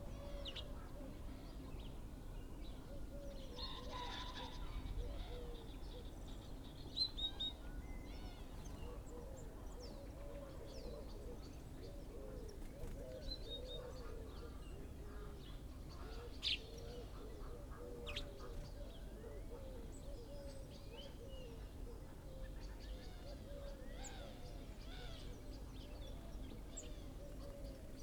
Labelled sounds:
Great Tit (Parus major)
- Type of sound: call